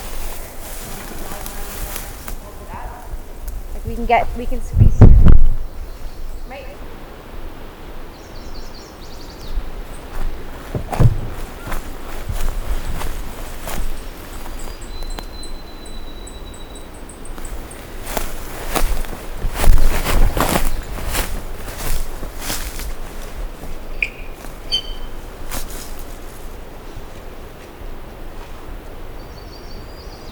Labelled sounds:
White-throated Sparrow (Zonotrichia albicollis)
- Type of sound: song